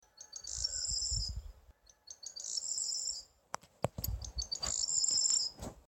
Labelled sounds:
Corn Bunting (Emberiza calandra)
- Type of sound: song
- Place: Anarita Park, Cyprus
- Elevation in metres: 200
- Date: 2018-02-15 13:00
- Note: The bird sitting next to the road singing and didn´t mind me recording. I only had my phone so not as good recording as I had wished for. The bird on the picture is the very same bird we can hear